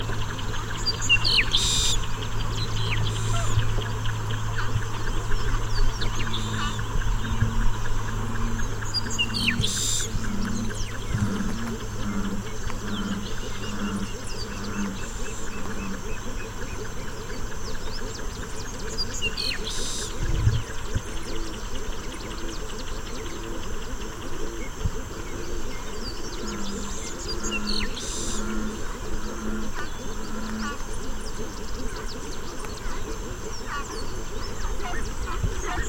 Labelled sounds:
Peruvian Meadowlark (Leistes bellicosus)
- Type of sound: song
- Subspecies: bellicosus
- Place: La Lagartera, Near Puerto Inca, Naranjal, Guayas, Ecuador
- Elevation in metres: 20
- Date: 2020-02-12 18:38